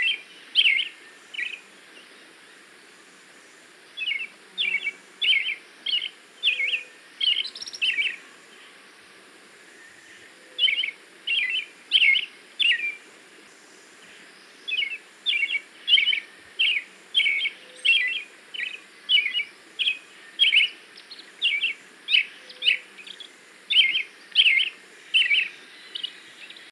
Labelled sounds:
Black-billed Thrush (Turdus ignobilis)
- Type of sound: song